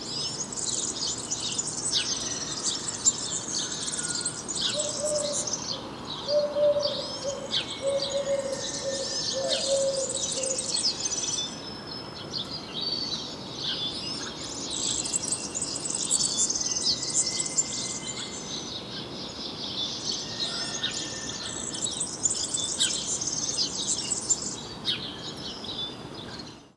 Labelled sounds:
European Serin (Serinus serinus)
- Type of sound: song